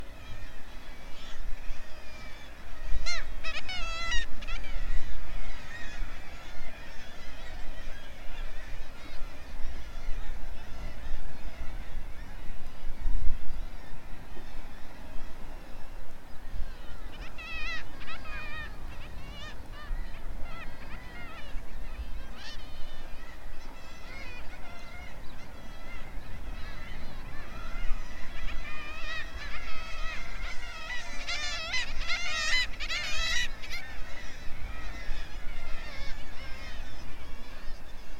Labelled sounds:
Black-legged Kittiwake (Rissa tridactyla)
- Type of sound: call
- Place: Great Britain (near Flamborough), East Riding of Yorkshire, England, United Kingdom
- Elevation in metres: 30
- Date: 2020-07-25 20:40